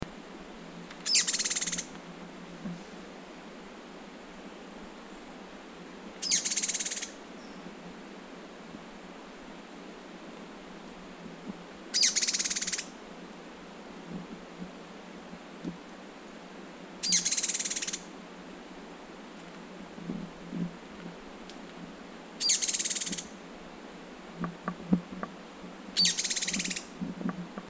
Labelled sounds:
Ochre-rumped Antbird (Drymophila ochropyga)
- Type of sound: call
- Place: Sítio da Mara, São Paulo, Brazil
- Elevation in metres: 850
- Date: 2012-07-19 07:00